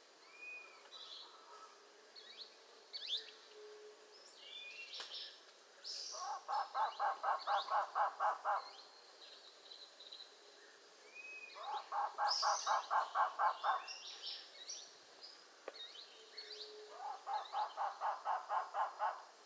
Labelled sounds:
Elegant Trogon (Trogon elegans)
- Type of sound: song